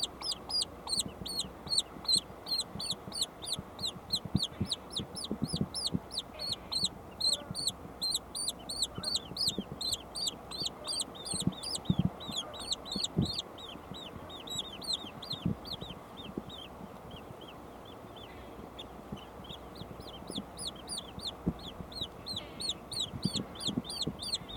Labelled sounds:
European Storm Petrel (Hydrobates pelagicus)